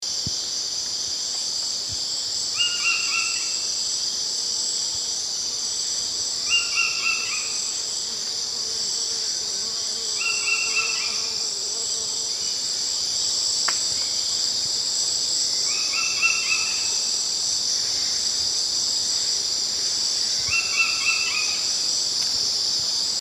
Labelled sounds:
Buff-throated Foliage-gleaner (Automolus ochrolaemus)
- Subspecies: turdinus
- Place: Saül, French Guiana
- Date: 2010-01-29 11:00